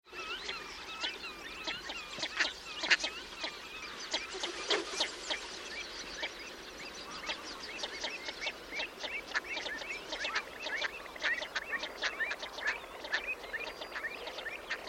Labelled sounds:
Northern Shoveler (Spatula clypeata)
- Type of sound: song
- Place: Mellby ör, Öland, Sweden
- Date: 2009-04-25
- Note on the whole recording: song of males in flight even call from female how males hunt